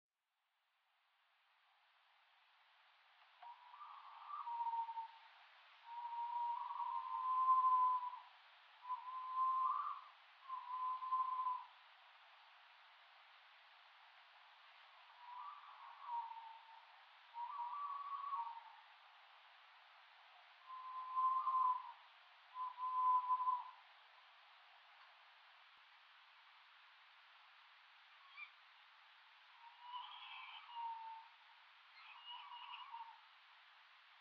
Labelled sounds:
Tawny Owl (Strix aluco)
- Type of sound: song
- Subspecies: aluco
- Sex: male
- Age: adult
- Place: Burgh-Haamstede, Schouwen-Duiveland, Zeeland, Netherlands
- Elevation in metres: 0
- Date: 2022-10-17 03:26